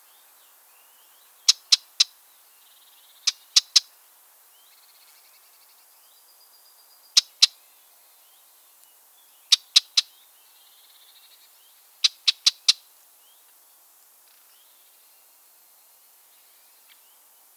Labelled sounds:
Red-backed Shrike (Lanius collurio)